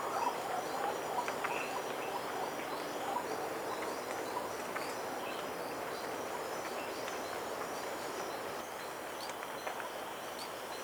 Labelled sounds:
Spot-winged Wood Quail (Odontophorus capueira)